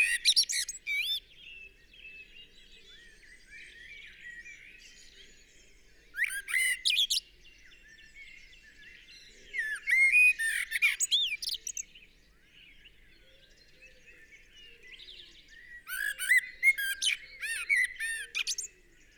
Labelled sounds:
Common Blackbird (Turdus merula)
- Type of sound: song